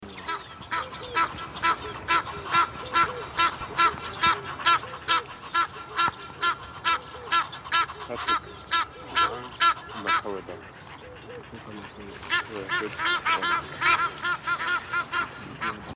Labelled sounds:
Egyptian Goose (Alopochen aegyptiaca)
- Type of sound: call
- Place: Intaka Island (Century City), Milnerton, Western Cape, South Africa
- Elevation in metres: 16
- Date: 2003-09-23
- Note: Codes for individual note